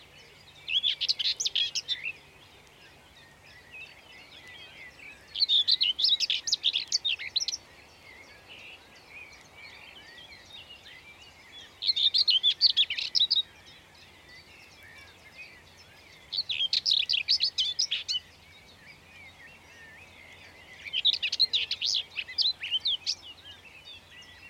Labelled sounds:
Common Whitethroat (Curruca communis)
- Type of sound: song
- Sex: male
- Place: Carolles, Manche, Normandie, France
- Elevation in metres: 60
- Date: 2022-04-20 06:30